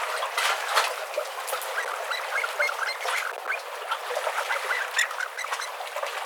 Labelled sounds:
Harlequin Duck (Histrionicus histrionicus)
- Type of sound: call
- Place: Barnegat Light, Ocean County, New Jersey, United States
- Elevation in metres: 0
- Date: 2022-02-21 09:00